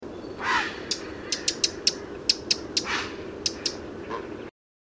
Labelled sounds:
Grey Heron (Ardea cinerea)
- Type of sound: flight call
- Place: Meyzieu, Rhône, Auvergne-Rhône-Alpes, France
- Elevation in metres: 190
- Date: 2019-01-06 08:30